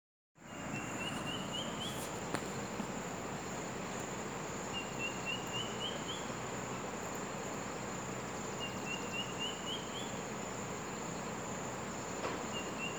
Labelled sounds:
Fork-tailed Drongo-Cuckoo (Surniculus dicruroides)
- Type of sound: call
- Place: Gandabandaurf Baijkot, Uttarkashi, Uttarakhand, India
- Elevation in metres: 1300
- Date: 2018-08-22 12:30